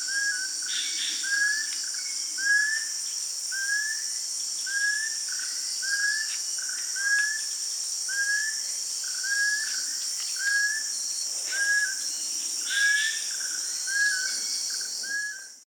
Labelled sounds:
Rufous-collared Kingfisher (Actenoides concretus)
- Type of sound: song